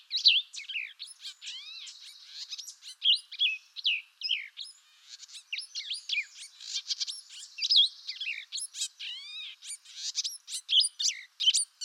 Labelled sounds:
Plumbeous Vireo (Vireo plumbeus)
- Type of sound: song